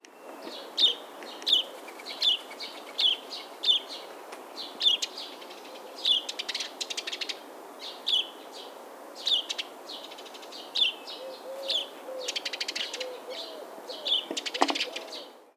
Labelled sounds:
Eurasian Tree Sparrow (Passer montanus)
- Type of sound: call
- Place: Parque de los Jesuítas, Salamanca, Castilla y León, Spain
- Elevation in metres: 800
- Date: 2023-02-05 11:00